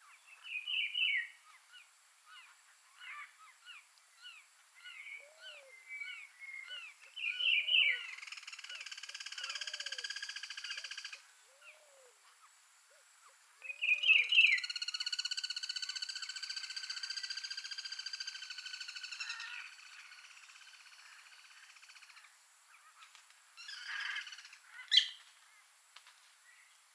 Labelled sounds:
Rufous-browed Peppershrike (Cyclarhis gujanensis)